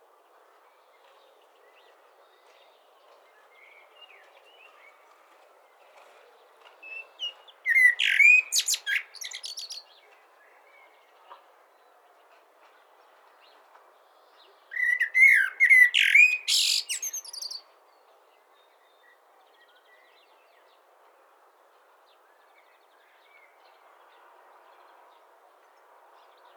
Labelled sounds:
Common Blackbird (Turdus merula)
- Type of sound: song